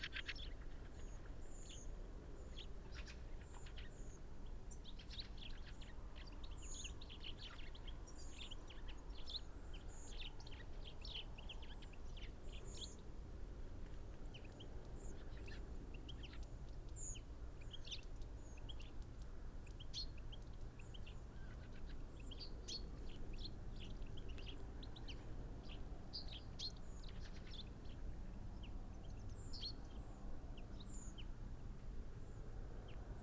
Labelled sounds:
Fieldfare (Turdus pilaris)